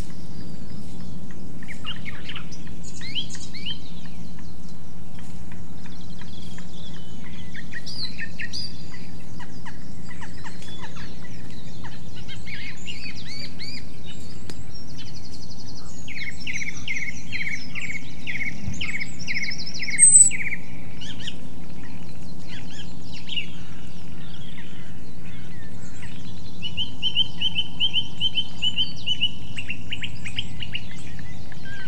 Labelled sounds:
Common Blackbird (Turdus merula)
- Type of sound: song